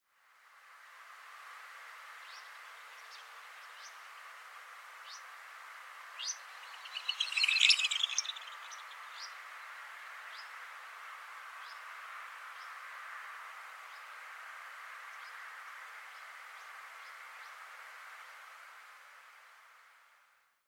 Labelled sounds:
Mandarin Duck (Aix galericulata)
- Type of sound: flight call
- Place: Bekemaheerd, Groningen, Groningen, Netherlands
- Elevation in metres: 0
- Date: 2019-10-07 05:00